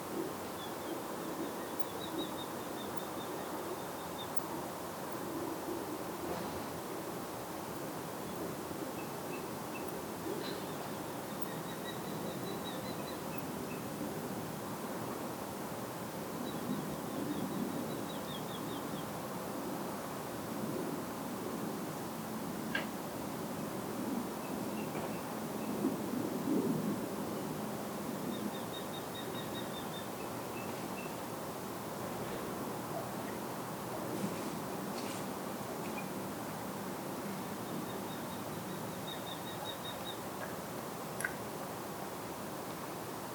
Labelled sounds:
Eurasian Hobby (Falco subbuteo)
- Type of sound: song
- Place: Amersfoort, Amersfoort, Utrecht, Netherlands
- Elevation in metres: 30
- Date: 2019-06-30 23:30